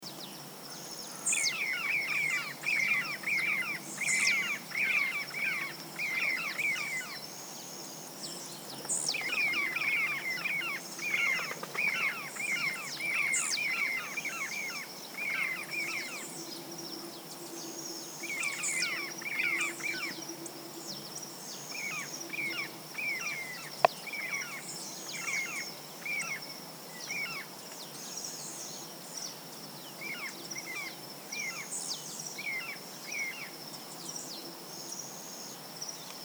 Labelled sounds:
Yellow-faced Parrot (Alipiopsitta xanthops)
- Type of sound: call
- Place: Três Lagoas, Mato Grosso do Sul, Brazil
- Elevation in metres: 320
- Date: 2013-03-21 07:00